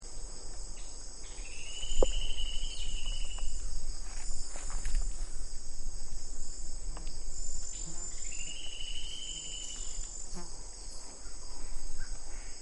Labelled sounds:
Trilling Gnatwren (Ramphocaenus melanurus)
- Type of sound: song
- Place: Cristalino Jungle Lodge, MT, Brazil
- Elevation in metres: 260
- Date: 2011-09-16 15:48
- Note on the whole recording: Habitat is terra firme forest. Some handling noise early